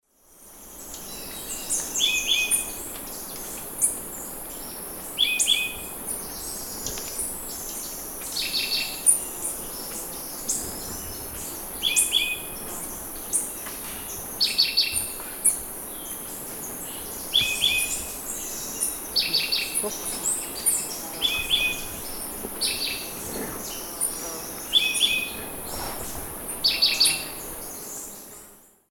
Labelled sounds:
Orange-bellied Euphonia (Euphonia xanthogaster)
- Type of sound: call
- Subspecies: brevirostris
- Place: Napo: Volcán Sumaco, Ecuador
- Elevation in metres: 1550